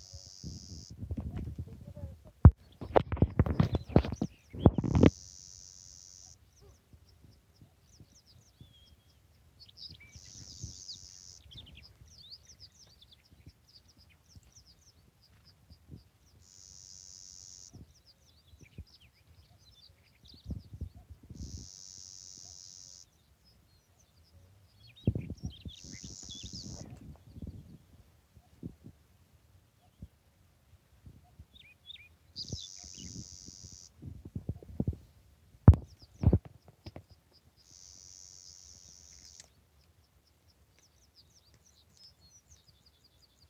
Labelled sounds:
Chinese Bush Warbler (Locustella tacsanowskia)
- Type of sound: call
- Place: Gorkhi-Terelj National Park, Mongolia
- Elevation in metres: 1600
- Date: 2019-06-13 07:45